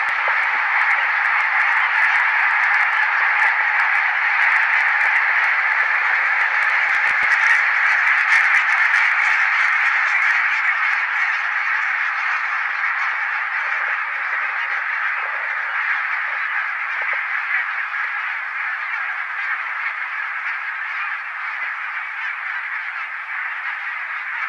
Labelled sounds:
Barnacle Goose (Branta leucopsis)
- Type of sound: flight call
- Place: Schleswig-Holstein (near Schlichting), Schleswig-Holstein, Germany
- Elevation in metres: 0
- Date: 2017-02-02 12:30
- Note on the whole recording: flock of c. 6000 birds alighting from a field and gradually flying further away